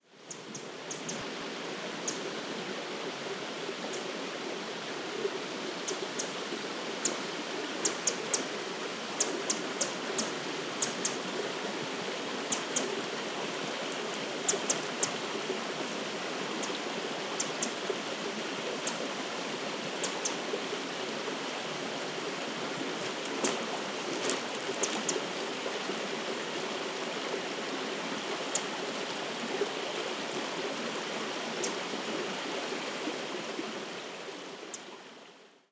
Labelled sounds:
Pacific Wren (Troglodytes pacificus)
- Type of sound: call
- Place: Purisima Creek Redwoods Open Space Preserve, San Mateo County, California, United States
- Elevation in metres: 160
- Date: 2018-02-24 11:30